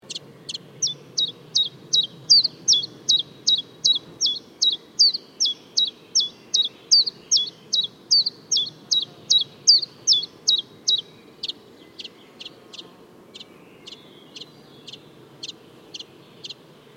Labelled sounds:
Common Chiffchaff (Phylloscopus collybita)
- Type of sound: song
- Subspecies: collybita
- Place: Suchy vrch Mts., Eastern Bohemia, Czech Republic
- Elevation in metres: 725
- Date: 2009-06-18 18:20
- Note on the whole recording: Singing male sitting on the top of 20 m high spruce